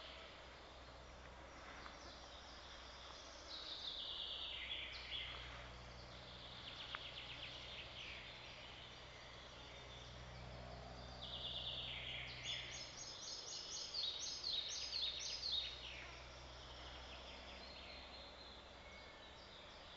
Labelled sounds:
Red-breasted Flycatcher (Ficedula parva)
- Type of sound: song